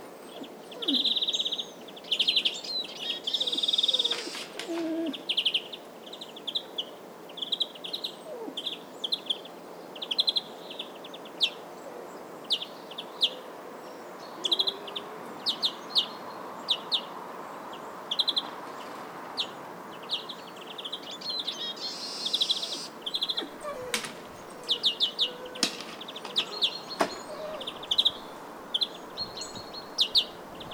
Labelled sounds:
European Greenfinch (Chloris chloris)
- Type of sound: call